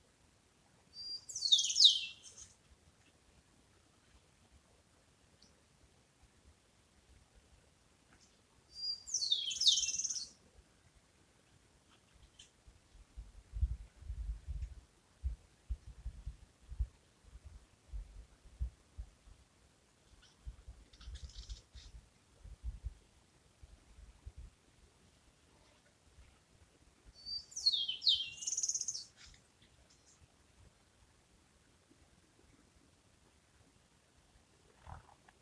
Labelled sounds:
Eastern Meadowlark (Sturnella magna)
- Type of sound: song